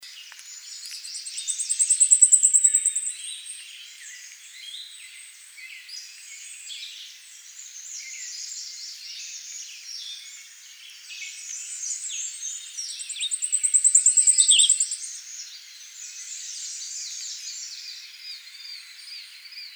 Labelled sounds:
Blackpoll Warbler (Setophaga striata)
- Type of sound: song
- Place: Garret Mountain Reservation, Passaic Co., NJ, United States
- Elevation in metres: 100
- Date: 2012-05-16 07:25